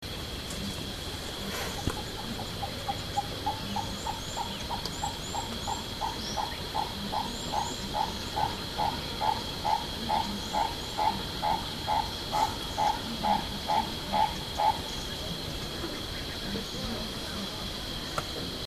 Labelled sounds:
Purple-crested Turaco (Gallirex porphyreolophus)
- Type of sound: call, song
- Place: Chongwe/Zambezi confluence, Lower Zambezi National Park, Zambia
- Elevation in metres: 368
- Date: 2011-12-29